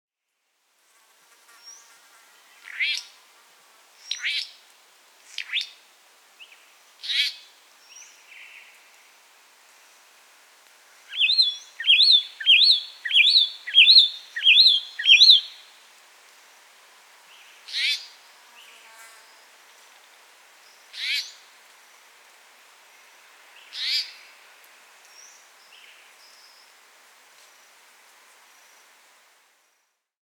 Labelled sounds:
Satin Flycatcher (Myiagra cyanoleuca)
- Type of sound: call, song
- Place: Lune River, Huon Valley Council, Tasmania, Australia
- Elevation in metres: 50
- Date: 2019-11-17 08:30